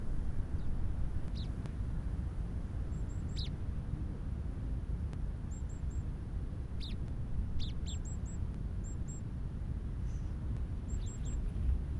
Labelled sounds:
Richard's Pipit (Anthus richardi)
- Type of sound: flight call
- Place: Wellerlooi, Bergen, Hamert, Pikmeeuwenwater, Netherlands
- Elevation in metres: 30
- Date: 2023-11-10 10:06